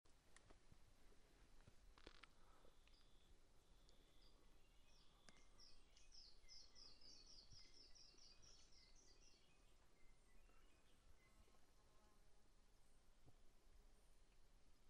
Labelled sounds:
Chestnut-bellied Flowerpiercer (Diglossa gloriosissima)
- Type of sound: song
- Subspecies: gloriosissima
- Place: Montezuma Peak Road, Pueblo Rico, Risaralda, W Andes - Tatama National Park, Colombia
- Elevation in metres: 2600
- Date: 2016-04-10 09:00